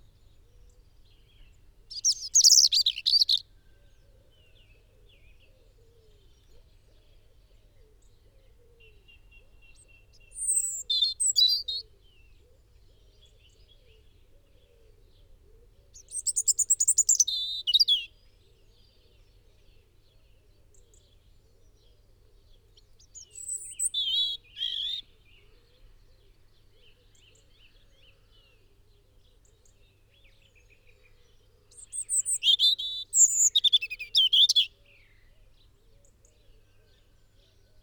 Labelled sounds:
European Robin (Erithacus rubecula)
- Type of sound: song